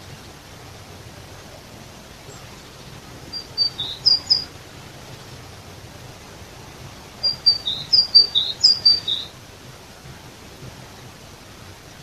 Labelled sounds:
Great Tit (Parus major)
- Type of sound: song